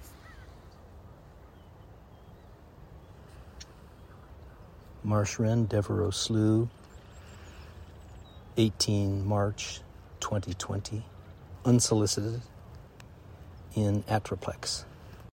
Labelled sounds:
Marsh Wren (Cistothorus palustris)
- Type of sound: call